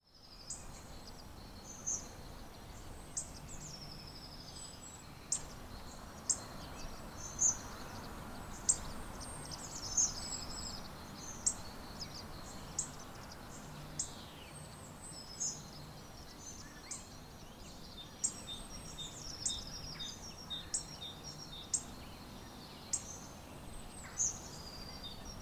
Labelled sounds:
Hawfinch (Coccothraustes coccothraustes)
- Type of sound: call
- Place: Zalk, Kampen, Overijssel, Netherlands
- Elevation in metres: 0
- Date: 2024-03-06 12:05